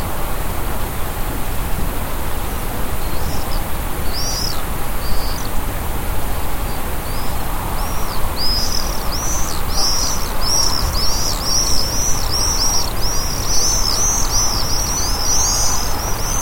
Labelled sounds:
Common Swift (Apus apus)
- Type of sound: song